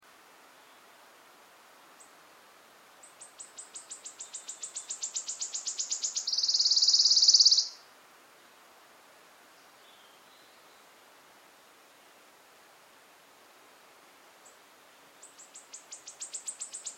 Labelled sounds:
Wood Warbler (Phylloscopus sibilatrix)
- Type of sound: song
- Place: Skaret, Lindås, Hordaland, Norway
- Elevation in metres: 120
- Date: 2014-05-14 12:30